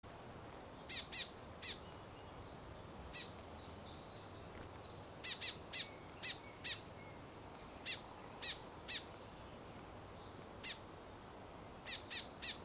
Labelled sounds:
Caspian Tit (Poecile hyrcanus)
- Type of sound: call
- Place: Sym, Astara, Azerbaijan
- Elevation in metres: 500
- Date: 2019-04-17 17:30